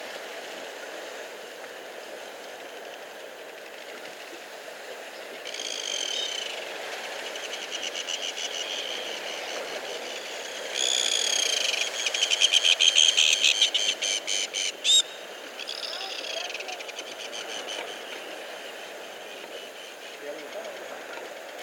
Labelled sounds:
Red-billed Tropicbird (Phaethon aethereus)
- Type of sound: call
- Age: adult
- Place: Barra de Potosí, Petatlán, Guerrero, Mexico
- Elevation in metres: 10
- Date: 2021-12-14 09:00